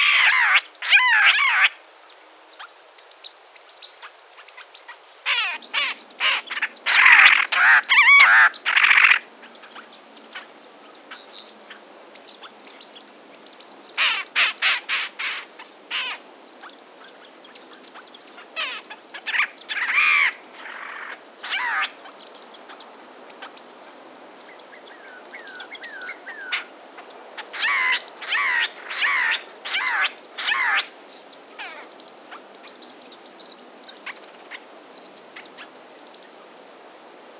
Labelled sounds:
White-browed Babbler (Pomatostomus superciliosus)
- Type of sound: call